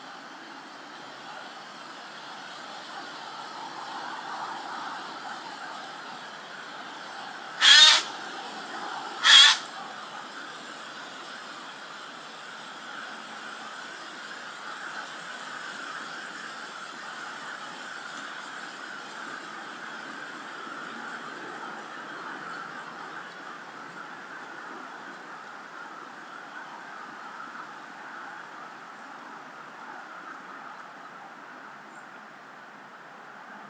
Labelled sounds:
Common Blackbird (Turdus merula)